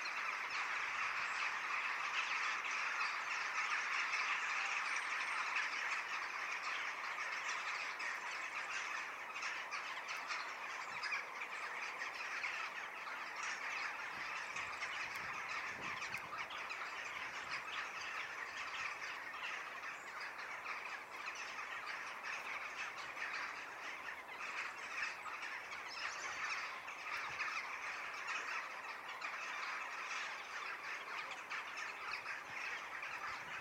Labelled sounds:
Western Jackdaw (Coloeus monedula)